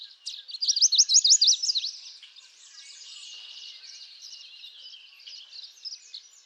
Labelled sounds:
Chestnut-sided Warbler (Setophaga pensylvanica)
- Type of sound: song
- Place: Magee Marsh - boardwalk, Lucas County, Ohio, United States
- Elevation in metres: 170
- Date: 2023-05-16 08:11